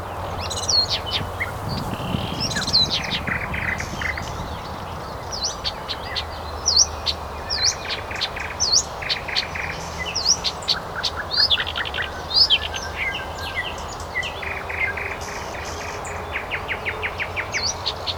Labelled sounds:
Blyth's Reed Warbler (Acrocephalus dumetorum)
- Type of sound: song